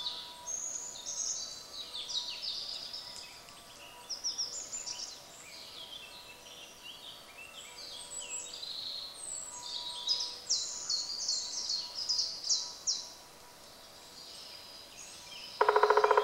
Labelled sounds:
Black Woodpecker (Dryocopus martius)